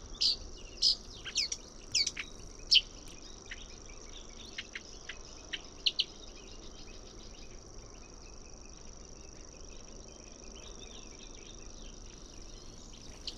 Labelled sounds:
Marsh Warbler (Acrocephalus palustris)